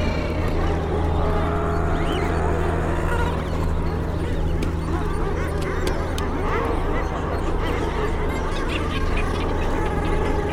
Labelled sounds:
Common Murre (Uria aalge)